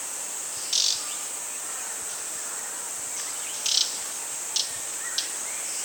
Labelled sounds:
Taiga Flycatcher (Ficedula albicilla)
- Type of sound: call
- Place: Mae Ping National Park (Thung Kik), Li District, Lamphun, Thailand
- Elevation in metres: 550
- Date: 2014-03-09 07:45
- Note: One bird in middle storey in recently burned deciduous forest along Thung Kik Road